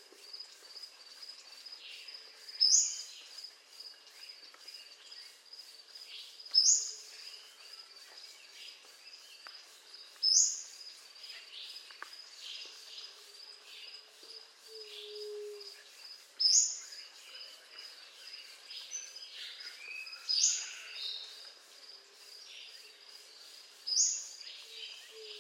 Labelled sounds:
Pacific-slope Flycatcher (Empidonax difficilis)
- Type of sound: call